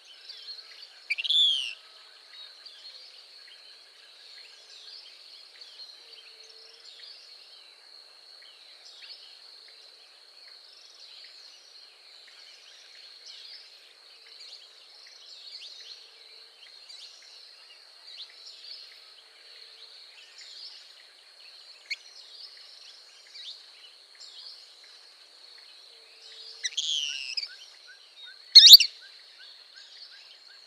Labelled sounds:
Thick-billed Kingbird (Tyrannus crassirostris)
- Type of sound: call